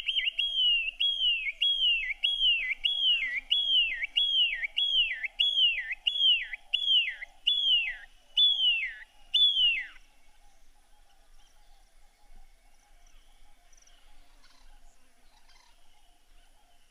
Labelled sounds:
Forbes's Plover (Charadrius forbesi)
- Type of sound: call